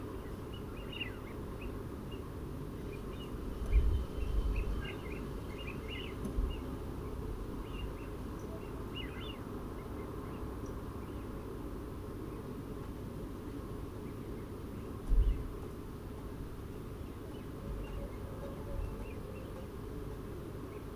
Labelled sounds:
Eurasian Wigeon (Mareca penelope)
- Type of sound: nocturnal flight call
- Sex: male
- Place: Gurranabraher, Cork City, County Cork, Ireland
- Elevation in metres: 70
- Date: 2020-04-02 21:25
- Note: Calls from some Eurasian Wigeon, number unknown, as they migrated over my garden. Recording amplified using Audacity, and noise reduction applied